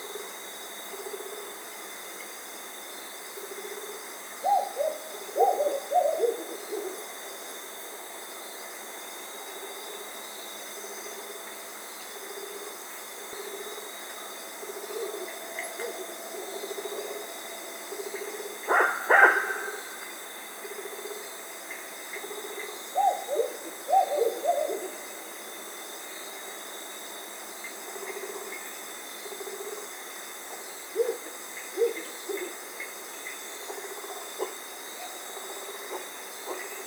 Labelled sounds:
African Wood Owl (Strix woodfordii)